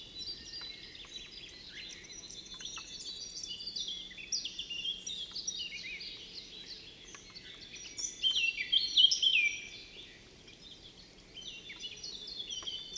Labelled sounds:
Eurasian Blackcap (Sylvia atricapilla)
- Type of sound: imitation, song
- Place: Grystaviken, Enköping, Uppsala län, Sweden
- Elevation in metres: 0
- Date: 2021-05-22 09:30
- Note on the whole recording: This is all Sylvia atricapilla, even the parts heard 00:57. Bird seen singing while producing what sounds like Phylloscopus trochilus